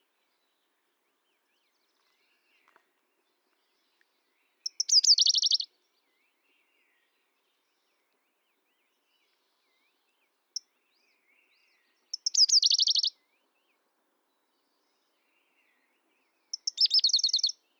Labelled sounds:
Yellow-streaked Warbler (Phylloscopus armandii)
- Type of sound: song